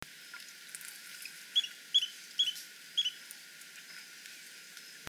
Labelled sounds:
Hangnest Tody-Tyrant (Hemitriccus nidipendulus)
- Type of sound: song
- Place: Caravelas, Bahia, Brazil
- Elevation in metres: 30
- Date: 2021-04-07 06:30